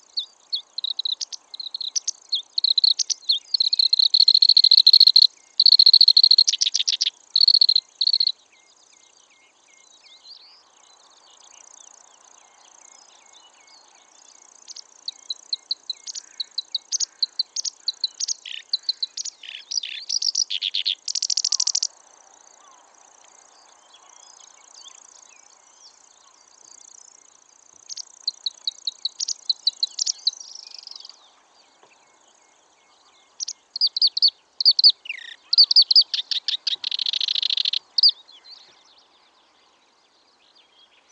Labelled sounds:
Black-browed Reed Warbler (Acrocephalus bistrigiceps)